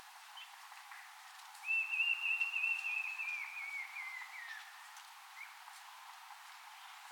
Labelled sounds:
Rufous-browed Peppershrike (Cyclarhis gujanensis)
- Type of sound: call
- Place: Agua Zarca, San Luis Potosi, Mexico
- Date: 2005-12-31 12:00